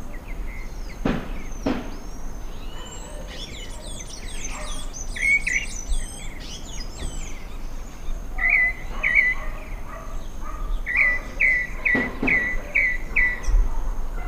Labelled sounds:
Tropical Mockingbird (Mimus gilvus)
- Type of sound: song